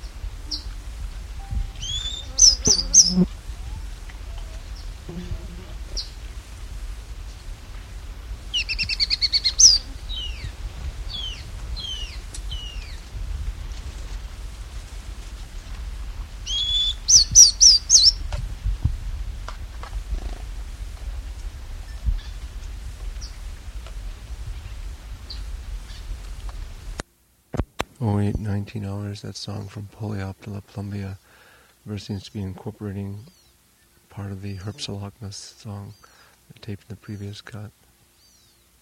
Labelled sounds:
Tropical Gnatcatcher (Polioptila plumbea)
- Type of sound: song